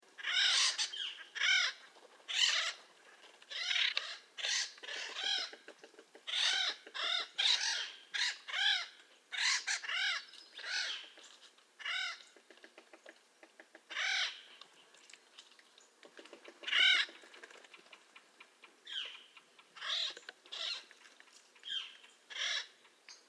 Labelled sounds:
Acorn Woodpecker (Melanerpes formicivorus)
- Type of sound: call
- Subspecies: formicivorus
- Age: adult
- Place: Portal, Arizona, United States
- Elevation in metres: 1400
- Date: 2020-11-05 08:45
- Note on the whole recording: interactions between clans and then interactions with Woodhouse's Scrub-Jays, all over access to a small oak with acorns and a fruiting juniper; some quiet sections toward the end; interval shortened at 3:00 by 10 seconds to remove partial annotation; (M. f. aculeata of Phillips et al.)